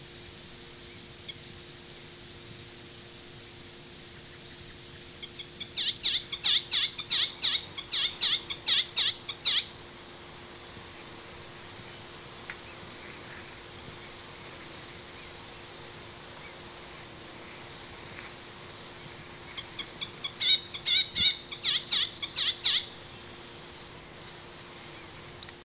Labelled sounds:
Grass-green Tanager (Chlorornis riefferii)
- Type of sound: song